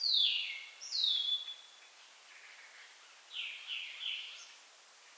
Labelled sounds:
Spot-throat (Modulatrix stictigula)
- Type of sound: call
- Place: Dibililo camp, Mafwemiro forest, Mpwapwa, Dodoma Region, Tanzania
- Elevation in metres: 1972
- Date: 2019-06-07 07:53